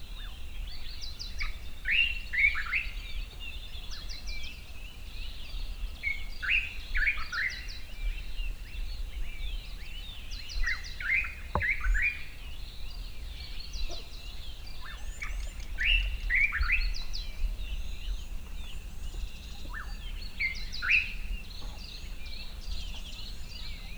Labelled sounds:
Dark-capped Bulbul (Pycnonotus tricolor)
- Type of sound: song